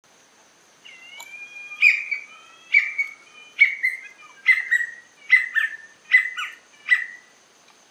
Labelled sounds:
Great Rufous Woodcreeper (Xiphocolaptes major)
- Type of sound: song
- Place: Pouso Alegre, Poconé, Mato Grosso, Brazil
- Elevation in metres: 120
- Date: 2017-10-15 17:06